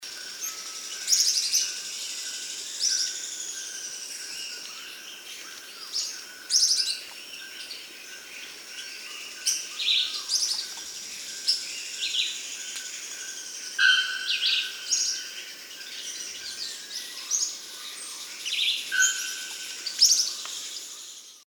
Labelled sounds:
Sao Paulo Tyrannulet (Phylloscartes paulista)
- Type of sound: call, song
- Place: Intervales State Park. Bocanha and Lageado, Brazil
- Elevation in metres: 800
- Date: 2007-12-15 16:25
- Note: Humid secondary forest. Natural vocalisations by a pair